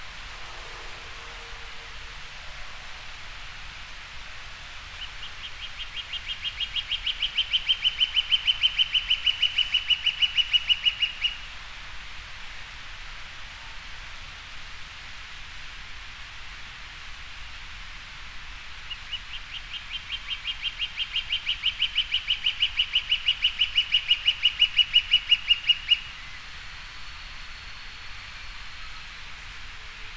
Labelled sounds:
Planalto Woodcreeper (Dendrocolaptes platyrostris)